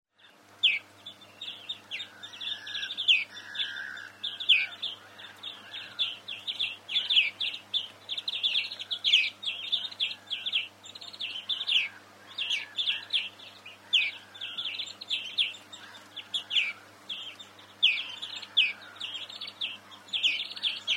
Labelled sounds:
European Greenfinch (Chloris chloris)
- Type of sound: call
- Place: Faludden, Gotland, Sweden
- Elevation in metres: 0
- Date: 2011-08-24 07:00
- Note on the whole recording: Several call types and variants by a group in rosehip